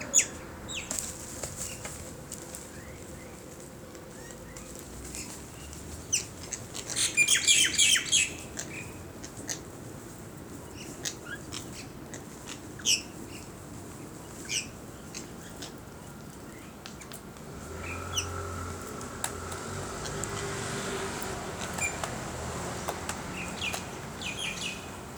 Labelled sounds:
Australian White Ibis (Threskiornis molucca)
- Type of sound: call